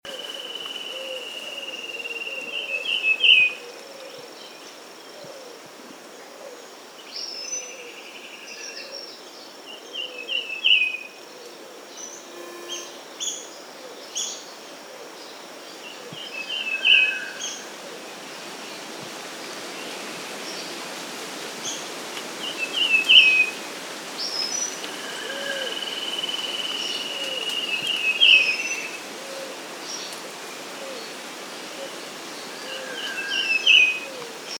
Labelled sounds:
Wallacean Whistler (Pachycephala arctitorquis)
- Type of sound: song
- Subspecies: arctitorquis
- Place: Tanimbar Islands: Site 1 Yamdena, Maluku, Indonesia
- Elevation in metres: 60
- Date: 2013-10-29 08:42